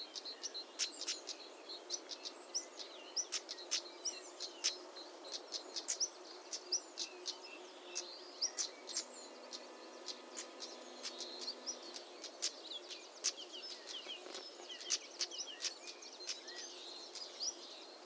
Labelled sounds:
European Stonechat (Saxicola rubicola)
- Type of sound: alarm call, call
- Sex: female, male
- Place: Site Natura 2000 de Guissény, France
- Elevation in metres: 0
- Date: 2023-05-14 09:30
- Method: in the hand
- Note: adults alarm